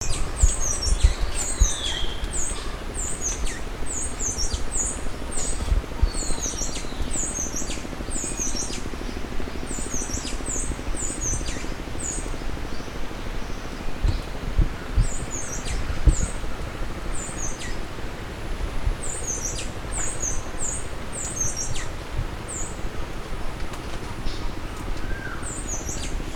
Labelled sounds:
Streak-throated Hermit (Phaethornis rupurumii)
- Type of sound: song
- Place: Novo Airão, Amazonas, Brazil
- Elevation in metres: 30
- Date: 2017-01-22 07:00